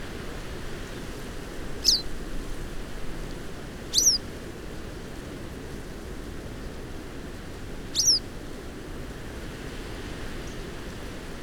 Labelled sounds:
Western Yellow Wagtail (Motacilla flava)
- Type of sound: call, flight call
- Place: Ryedale District (near West Heslerton), North Yorkshire, England, United Kingdom
- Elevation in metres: 160
- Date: 2018-06-18 06:40